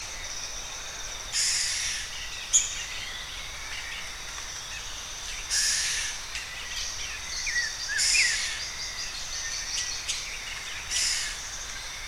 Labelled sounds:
Yellow-throated Woodpecker (Piculus flavigula)
- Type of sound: call
- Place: Boa Nova humid area, Bahia, Brazil
- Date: 2004-02-05 07:30
- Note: ID certainty 100%. (Archiv. tape 307 side B track 25 seq. A)